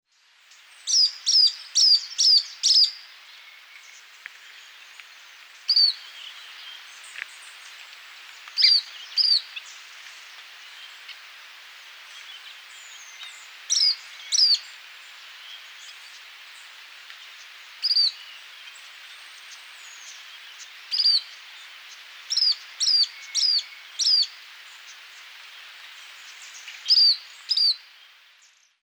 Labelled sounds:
Lemon-browed Flycatcher (Conopias cinchoneti)
- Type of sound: call
- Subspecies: cinchoneti
- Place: Napo: 'Cabañas San Isidro', 1-2 km SW Cosanga, Ecuador
- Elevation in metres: 2050
- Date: 1997-03-06